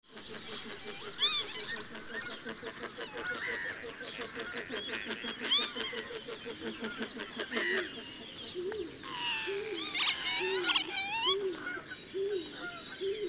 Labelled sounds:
Northern Lapwing (Vanellus vanellus)
- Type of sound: song
- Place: Hornborgasjön, Västra Götaland, Sweden
- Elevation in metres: 120
- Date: 2013-05-18 05:01